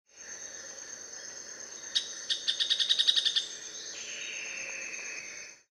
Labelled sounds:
Blood-colored Woodpecker (Veniliornis sanguineus)